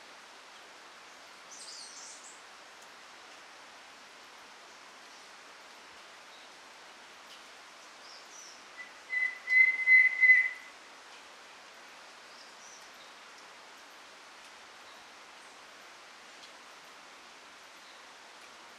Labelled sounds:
Black Pitohui (Melanorectes nigrescens)
- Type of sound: call